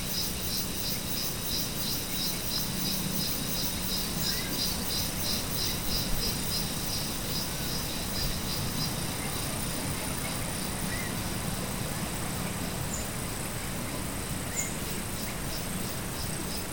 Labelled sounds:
Malayan Partridge (Arborophila campbelli)
- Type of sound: call